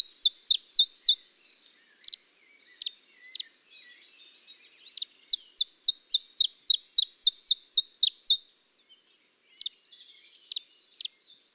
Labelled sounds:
Iberian Chiffchaff (Phylloscopus ibericus)
- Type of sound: song